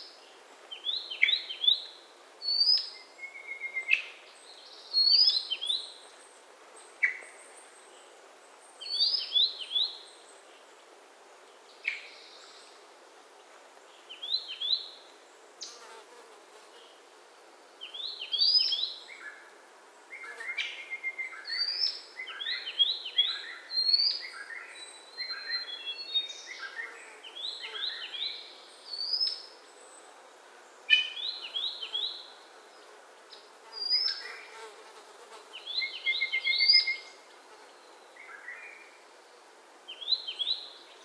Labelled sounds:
Lady Amherst's Pheasant (Chrysolophus amherstiae)